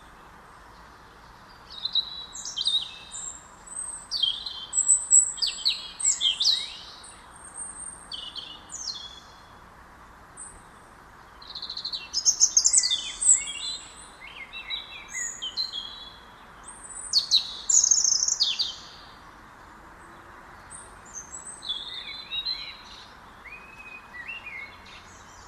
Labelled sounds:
European Robin (Erithacus rubecula)
- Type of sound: song